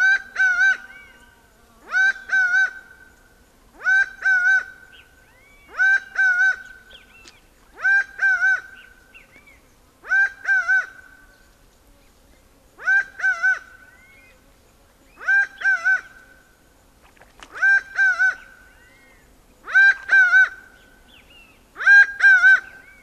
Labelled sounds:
Laughing Falcon (Herpetotheres cachinnans)
- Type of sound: Song